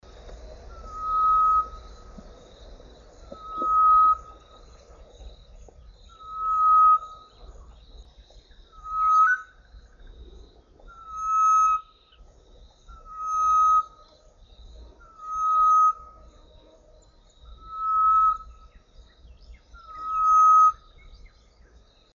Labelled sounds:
Grey-headed Bushshrike (Malaconotus blanchoti)
- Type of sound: call
- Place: South Luangwa National Park Home, Zambia
- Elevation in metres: 510
- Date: 2003-09-02 06:00